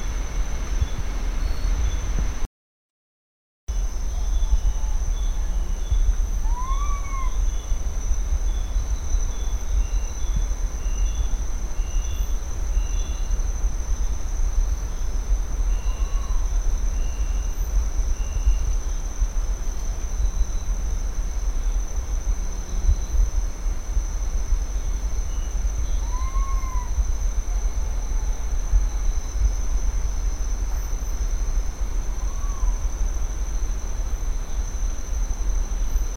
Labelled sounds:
Choco Screech Owl (Megascops centralis)
- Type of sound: call
- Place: Pichincha: Río Guaycuyacu, Ecuador
- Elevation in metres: 500
- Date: 2016-11-06 05:30
- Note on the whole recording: One bird possibly the same bird giving calls on XC,342225 (female?), but 200 m from it and two different individuals call here without singing. Forest edge